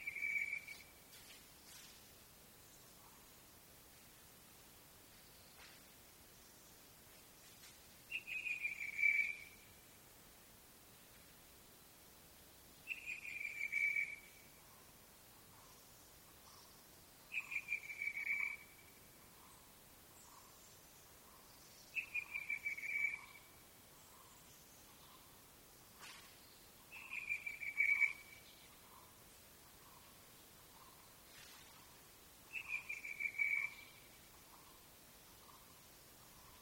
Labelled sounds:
Rusty-breasted Wren-Babbler (Gypsophila rufipectus)